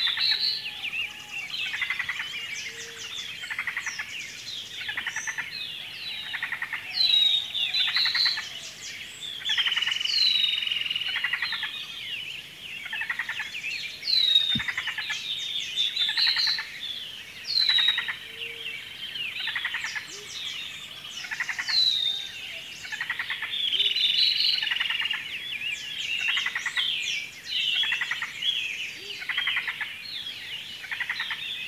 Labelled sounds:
Henna-hooded Foliage-gleaner (Clibanornis erythrocephalus)
- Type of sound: song